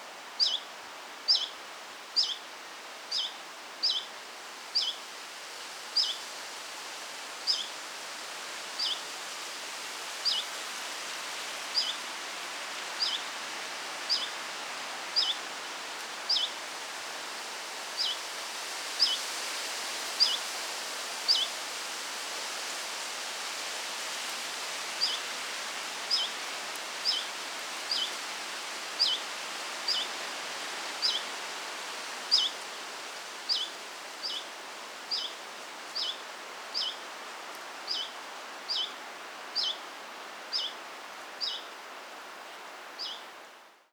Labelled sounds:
Common Chiffchaff (Phylloscopus collybita)
- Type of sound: sweeoo call